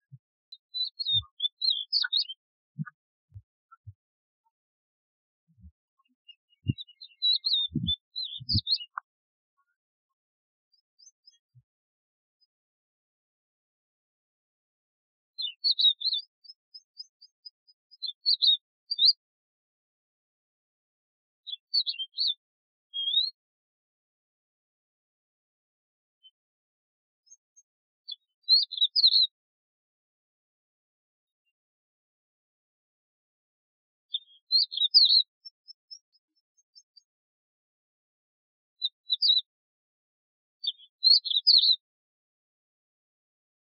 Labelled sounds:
Rufous-tailed Lark (Ammomanes phoenicura)
- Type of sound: call